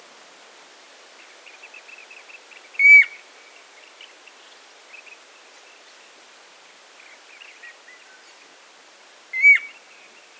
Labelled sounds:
Red-backed Kingfisher (Todiramphus pyrrhopygius)
- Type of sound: song
- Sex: male
- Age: adult
- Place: Baldina, The Regional Council of Goyder, South Australia, Australia
- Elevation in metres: 280
- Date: 2022-10-08 09:30
- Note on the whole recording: EDITS: 400hrz to 12db high pass filter. An adult perched high while singing